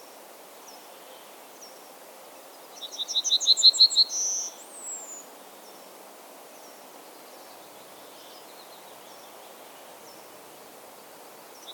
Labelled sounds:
Yellowhammer (Emberiza citrinella)
- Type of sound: song